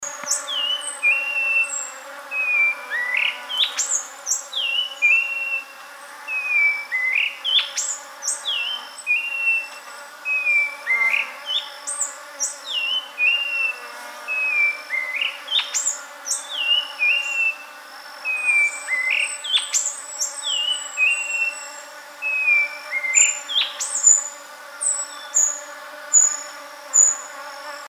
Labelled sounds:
Great Shortwing (Heinrichia calligyna)
- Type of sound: song
- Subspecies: picta
- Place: Wolo, Kolaka Regency, South East Sulawesi, Indonesia
- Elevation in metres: 1900
- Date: 2018-09-20 09:20
- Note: [Distinctive and should probably be recognised as a separate species]